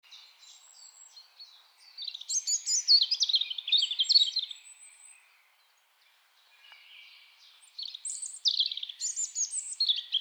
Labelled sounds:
European Robin (Erithacus rubecula)
- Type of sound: song
- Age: adult
- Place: forest S, Hagenheim (near Hofstetten), Landsberg/Lech, Oberbayern, Bayern, Germany
- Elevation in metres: 700
- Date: 2019-03-31 08:13
- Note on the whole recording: long spring song probably of an male